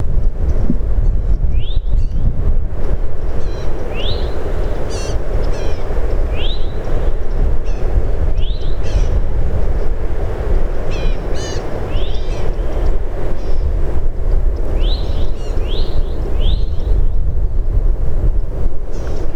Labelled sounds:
Eastern Towhee (Pipilo erythrophthalmus)
- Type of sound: call
- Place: Bald Point State Park, Florida, United States
- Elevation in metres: 10
- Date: 2024-01-06 12:30